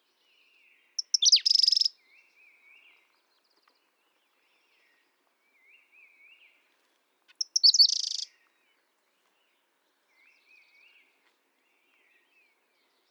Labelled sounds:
Yellow-streaked Warbler (Phylloscopus armandii)
- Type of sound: song
- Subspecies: perplexus
- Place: Laoye Shan, Datong, Qinghai, China
- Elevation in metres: 2700
- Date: 2007-07-07 11:00
- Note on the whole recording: Closed-canopy shrubland with scattered conifers. Normalised 12dB HP 1200Hz